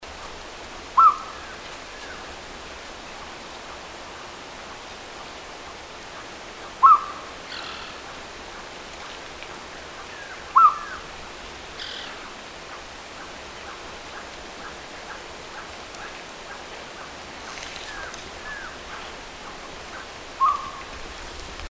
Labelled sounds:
Blue-throated Motmot (Aspatha gularis)
- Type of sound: song
- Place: Finca El Pilar, San Cristobal El Bajo, Sacatepequez, Guatemala
- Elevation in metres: 1700
- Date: 2013-03-04 08:30
- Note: One of two birds seen briefly in flight through the canopy as they moved around territory. After playback of XC125621, which seemed to make no difference what so ever. Bird never moved or varied it's position or rate of song